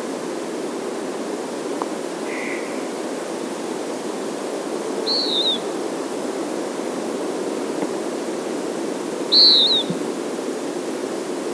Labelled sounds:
Western Wood Pewee (Contopus sordidulus)
- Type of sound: call